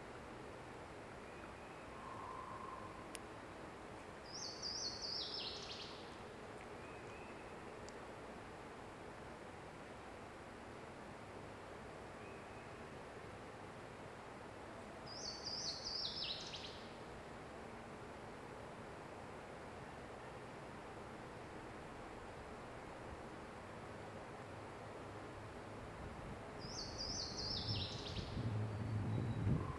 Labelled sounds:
Louisiana Waterthrush (Parkesia motacilla)
- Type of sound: song